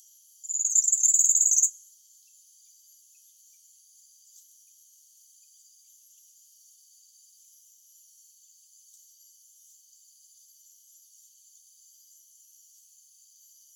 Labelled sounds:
Lanceolated Warbler (Locustella lanceolata)
- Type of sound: subsong
- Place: Kent Ridge Park, Singapore
- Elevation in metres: 50
- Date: 2023-01-20 09:16